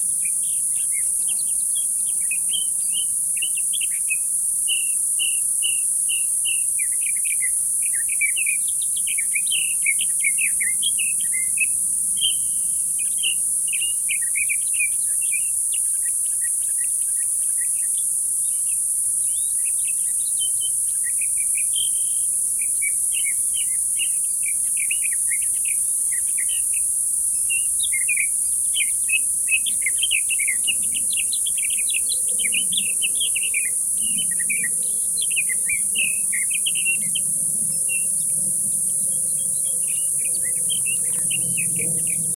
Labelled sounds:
Sage Thrasher (Oreoscoptes montanus)